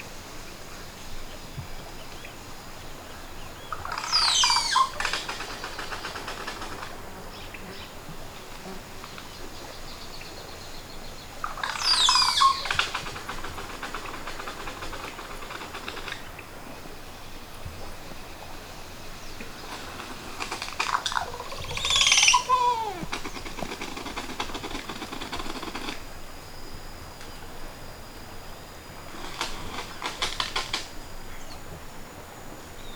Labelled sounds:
Crested Oropendola (Psarocolius decumanus)
- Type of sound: song